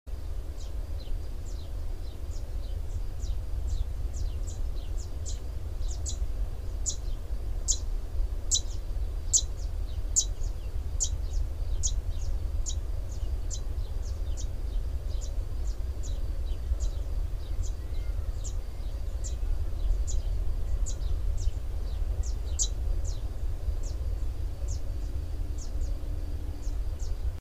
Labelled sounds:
Zitting Cisticola (Cisticola juncidis)
- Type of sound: song
- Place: sidi moussa-oualidia, el jadida, marruecos, Morocco
- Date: 2017-06-21